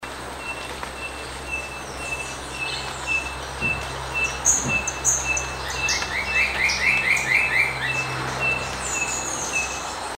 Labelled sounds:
Stripe-breasted Wren (Cantorchilus thoracicus)
- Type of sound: call
- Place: La Tirimbina Lodge, Costa Rica
- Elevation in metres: 100
- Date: 2012-07-11